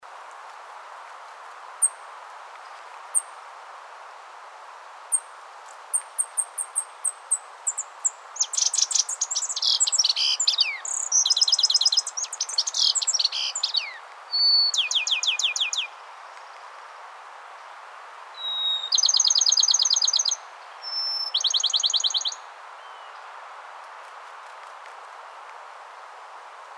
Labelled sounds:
Bachman's Sparrow (Peucaea aestivalis)
- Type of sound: call, song
- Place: 1 (near Merryville), Beauregard, Louisiana, United States
- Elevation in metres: 30
- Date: 2009-04-29 15:30
- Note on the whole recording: Excited song strophe and song in response to playback from a bird (same as in XC152123) with very rich, saturated rufous and buff plumage. Mostly on ground or below 2m, but approached immediately upon playback. It moved away as it sang, and I had to walk back up to it. Wind. Somewhat brush-choked Longleaf Pine woodland